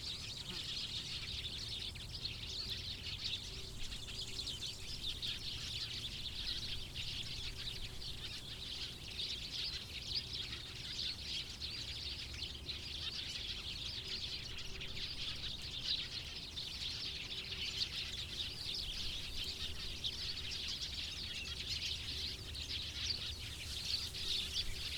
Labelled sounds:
Eurasian Tree Sparrow (Passer montanus)
- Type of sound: call